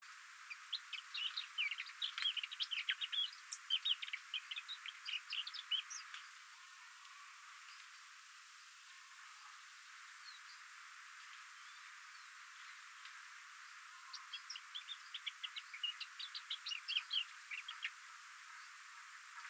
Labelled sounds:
Lesser Whitethroat (Curruca curruca)
- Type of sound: call, song, subsong
- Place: Mława (near Mlawa), Mława County, Mazowieckie, Poland
- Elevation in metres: 150
- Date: 2013-08-06 09:00
- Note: Habitat: garden. Bird singing inside the bush. Call "tsik" and very quiet song, recorded at the distance 1-1,5 meter (Olympus LS-3). Recording filtered